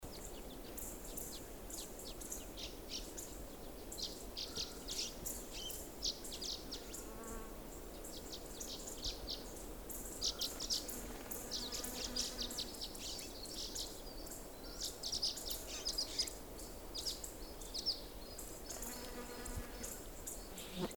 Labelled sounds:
Violet-green Swallow (Tachycineta thalassina)
- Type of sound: flight call
- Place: La Corona Arriba, Sierra San Pedro Martir, Baja California, Mexico
- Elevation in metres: 2400
- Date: 2006-05-09